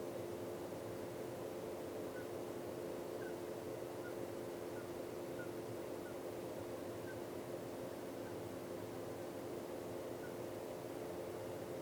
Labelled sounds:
Common Scoter (Melanitta nigra)
- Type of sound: call, flight call, nocturnal flight call
- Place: Great Britain (near Scopwick), Lincolnshire, England, United Kingdom
- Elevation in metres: 20
- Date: 2021-02-06 02:05
- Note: Recorder runs all night in garden in rural Lincolnshire. Noise reduction applied to recording